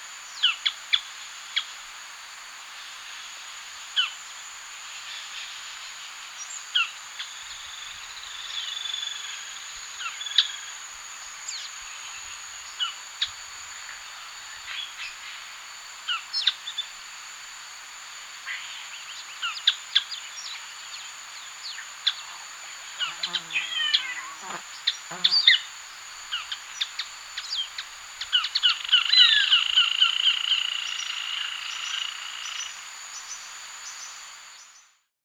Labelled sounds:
Red-and-white Spinetail (Certhiaxis mustelinus)
- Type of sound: call